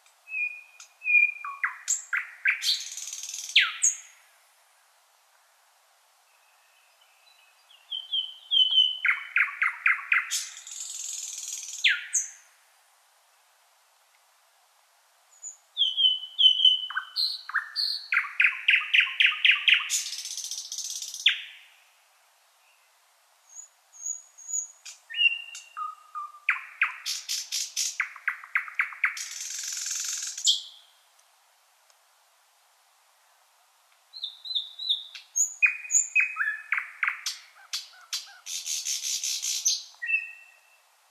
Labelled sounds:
Thrush Nightingale (Luscinia luscinia)
- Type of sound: song